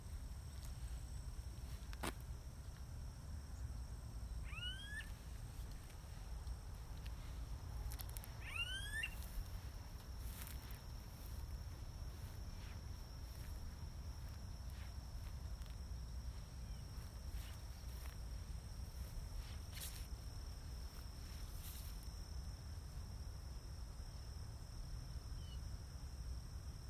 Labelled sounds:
Smooth-billed Ani (Crotophaga ani)
- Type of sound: call
- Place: Biloxi, Harrison County, Mississippi, United States
- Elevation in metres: 0
- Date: 2017-11-07 08:00
- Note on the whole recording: Natural sound. Recorded with RØDE app on iPhone